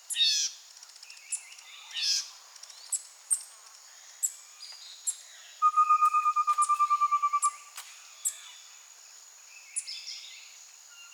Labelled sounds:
Amazonian Pygmy Owl (Glaucidium hardyi)
- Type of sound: song